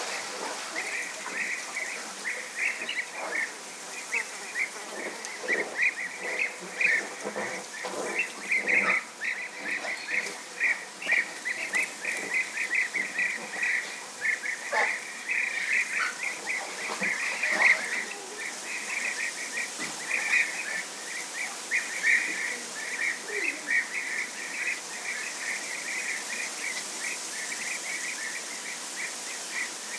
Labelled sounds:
European Bee-eater (Merops apiaster)
- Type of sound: call, flight call
- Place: Floral Hills, Aheloy, Pomorie, Burgas, Bulgaria
- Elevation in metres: 50
- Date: 2015-08-30